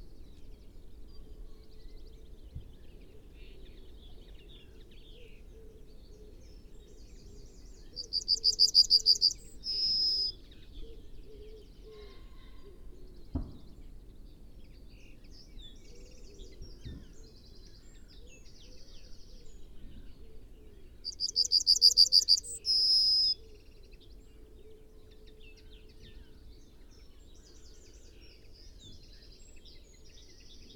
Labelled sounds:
Yellowhammer (Emberiza citrinella)
- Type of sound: song